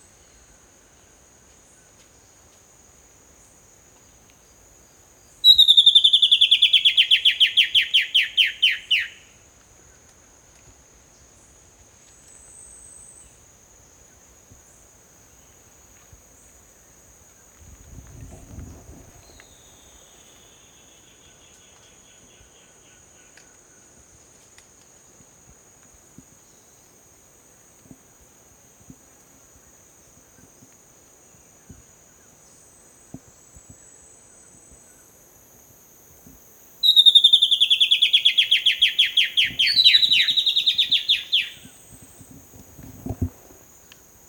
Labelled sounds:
White-bellied Antbird (Myrmeciza longipes)
- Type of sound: song